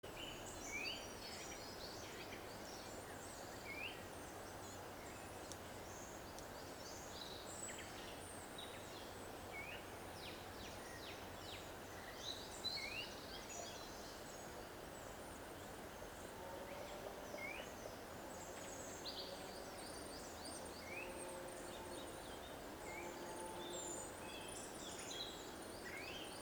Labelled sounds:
Eurasian Nuthatch (Sitta europaea)
- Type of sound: call
- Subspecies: rubiginosa
- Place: Lerik, Ardabil Province, Azerbaijan
- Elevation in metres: 1100
- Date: 2019-04-05 18:00